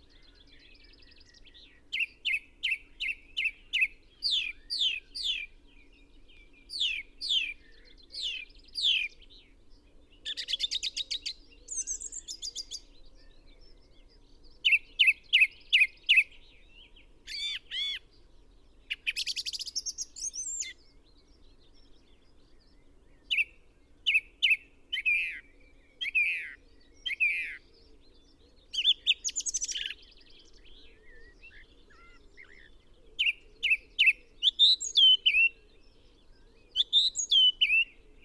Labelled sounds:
Song Thrush (Turdus philomelos)
- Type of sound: song